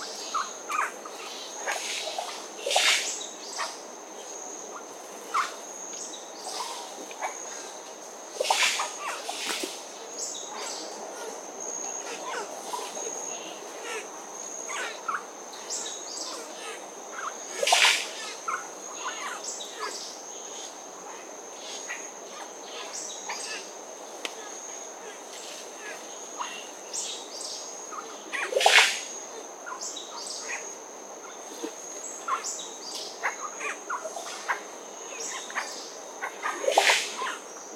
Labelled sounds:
Montezuma Oropendola (Psarocolius montezuma)
- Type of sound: call